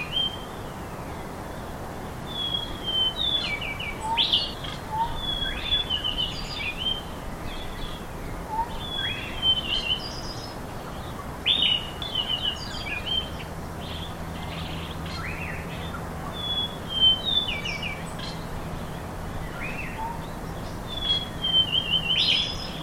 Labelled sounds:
Brown Scrub Robin (Cercotrichas signata)
- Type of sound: song